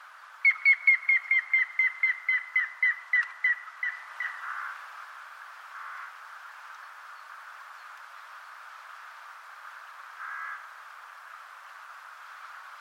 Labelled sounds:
Grey-headed Woodpecker (Picus canus)
- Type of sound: song
- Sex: male
- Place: Tjeldsund, Nordland, Norway
- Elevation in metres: 70
- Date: 2016-05-03 09:00